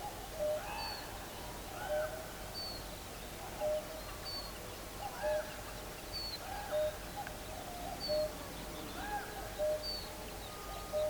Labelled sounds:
Common Chiffchaff (Phylloscopus collybita)